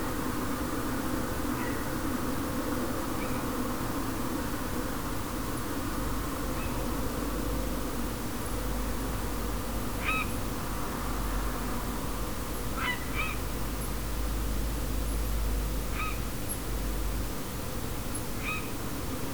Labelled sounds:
Grey Heron (Ardea cinerea)
- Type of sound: nocturnal flight call
- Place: Cuenca Alta del Manzanares (near Soto del Real), Madrid, Comunidad de Madrid, Spain
- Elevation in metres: 950
- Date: 2022-03-28 23:00
- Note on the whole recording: Grabación realizada durante la noche ( NocMig) En urbanización con zonas ajardinadas y colindante con pastizales en localidad aledaña a la Sierra de Guadarrama. No se alteró el audio de forma significativa. Al menos 2 individuos diefrentes. Grabadora usada: Zoom H4n